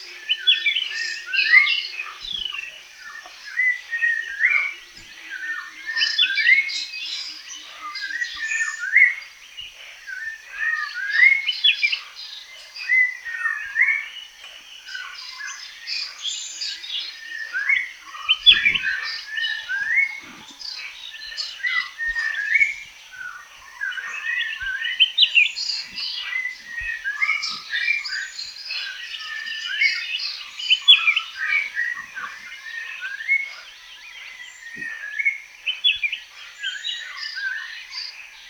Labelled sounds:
Abbott's Babbler (Malacocincla abbotti)
- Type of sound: song
- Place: Song Phi Nong, Kaeng Krachan District, Phetchaburi, Thailand
- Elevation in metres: 110
- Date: 2022-04-08 08:00